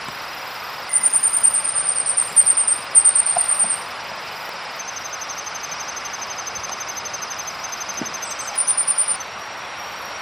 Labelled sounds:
Gilded Sapphire (Hylocharis chrysura)
- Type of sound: alarm call, song
- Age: adult
- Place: Setor Samambaia, mata seca, perto da UFG-Agronomia, Goiânia-Goiás, Brazil
- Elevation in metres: 750
- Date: 2020-05-09 8:52